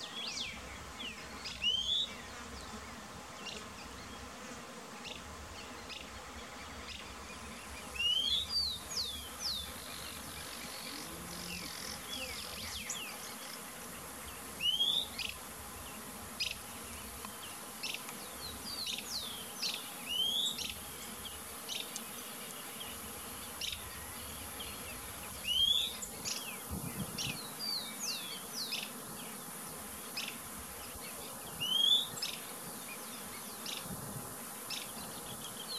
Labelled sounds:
Fuscous Flycatcher (Cnemotriccus fuscatus)